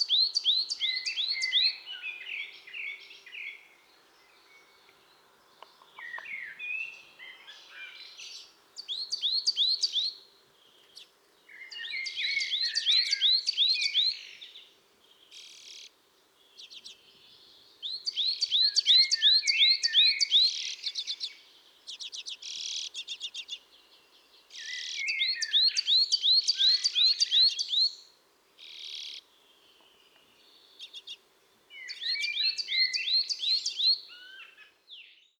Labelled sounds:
Coal Tit (Periparus ater)
- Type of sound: song